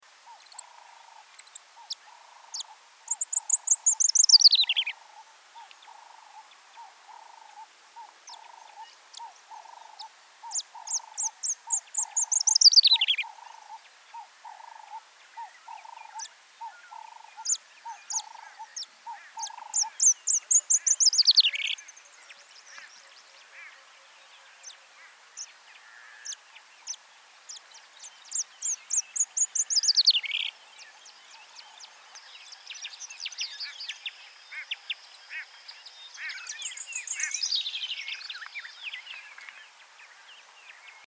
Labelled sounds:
Pink-breasted Lark (Calendulauda poecilosterna)
- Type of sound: song, song flight
- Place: Road past Engikaret, Monduli, Arusha Region, Tanzania
- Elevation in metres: 1400
- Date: 2017-11-13 09:37